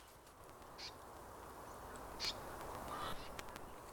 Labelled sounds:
Common Snipe (Gallinago gallinago)
- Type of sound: flight call
- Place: Amsterdam, Amsterdam, Noord-Holland, Netherlands
- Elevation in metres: 0
- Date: 2024-03-22 11:00